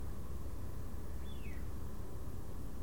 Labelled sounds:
Eurasian Wigeon (Mareca penelope)
- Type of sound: flight call, nocturnal flight call
- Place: Great Britain (near Hunmanby), North Yorkshire, England, United Kingdom
- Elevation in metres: 60
- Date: 2020-11-05 21:00